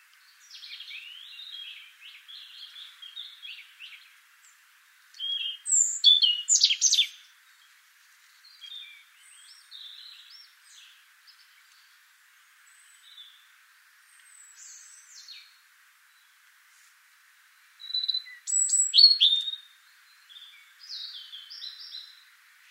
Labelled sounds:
European Robin (Erithacus rubecula)
- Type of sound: song